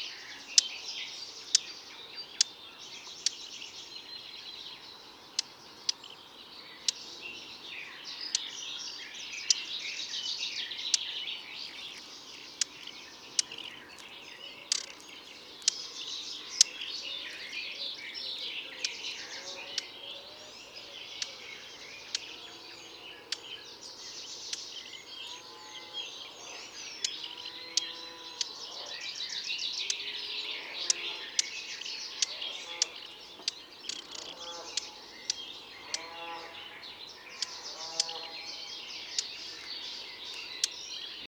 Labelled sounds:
Lesser Whitethroat (Curruca curruca)
- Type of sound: call